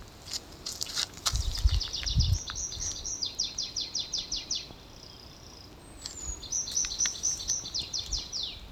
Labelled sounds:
Tree Pipit (Anthus trivialis)
- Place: Gmina Koszęcin (near Kalety), Tarnowskie Góry County, Silesian Voivodeship, Poland
- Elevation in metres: 280
- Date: 2023-05-01 15:00